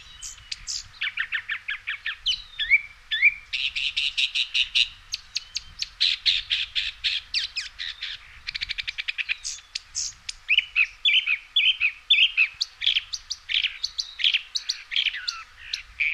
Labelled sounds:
California Thrasher (Toxostoma redivivum)
- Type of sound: ID certainty 100%. (Archiv. tape 500 side A track 481 seq. A)